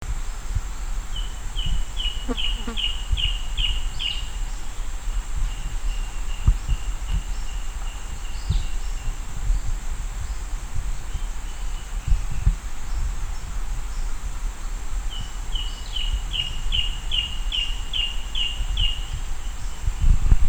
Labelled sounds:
Bamboo Antshrike (Cymbilaimus sanctaemariae)
- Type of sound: song
- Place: Ramal Seringal Cachoeira, Xapuri, Acre, Brazil
- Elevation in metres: 260
- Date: 2013-06-23 08:00